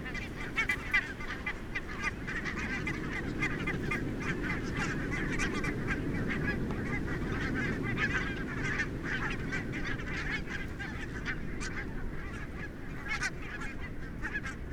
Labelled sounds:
Barnacle Goose (Branta leucopsis)